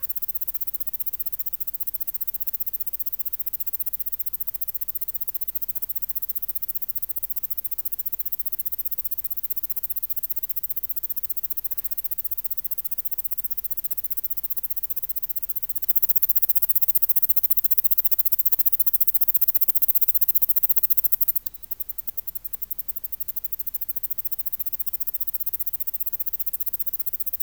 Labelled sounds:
Mormon Cricket (Anabrus simplex)
- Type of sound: calling song
- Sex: male
- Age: adult
- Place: Colorado, Nederland bei Boulder, United States
- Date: 1995-08-26
- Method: studio recording
- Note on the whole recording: Filename: ansi9503_125.wav; light: position-detection lamp; tape no.: R95-5